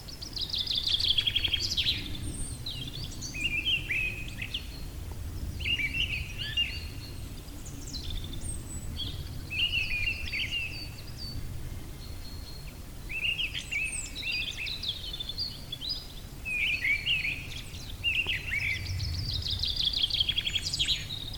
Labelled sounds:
Mistle Thrush (Turdus viscivorus)
- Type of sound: song